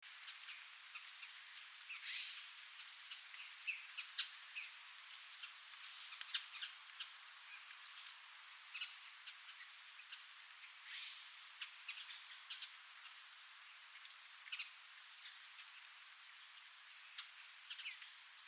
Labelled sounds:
Western Bluebird (Sialia mexicana)
- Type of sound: call
- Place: William Finley NWR, Intertie Loop, Benton County, Oregon, United States
- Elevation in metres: 110
- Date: 2018-12-30 12:04
- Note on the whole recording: Large feeding flock. Recording amplified. High pass filter